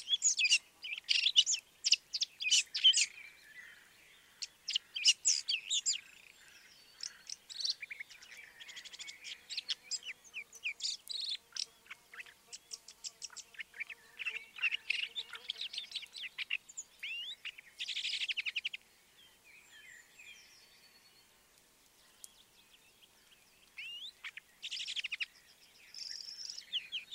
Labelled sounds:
Red-backed Shrike (Lanius collurio)